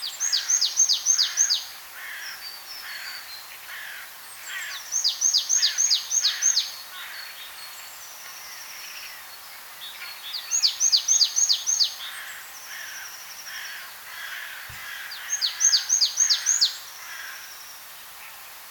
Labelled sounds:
Marsh Tit (Poecile palustris)
- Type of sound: song